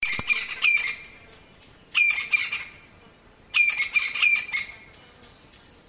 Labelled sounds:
Crested Francolin (Ortygornis sephaena)
- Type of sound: call, song
- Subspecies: zambesiae
- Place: Brindavan River Camp, Zambezi River, Zambia
- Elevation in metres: 360
- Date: 2014-12-29 06:00